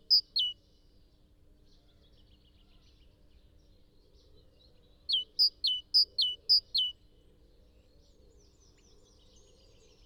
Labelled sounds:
Great Tit (Parus major)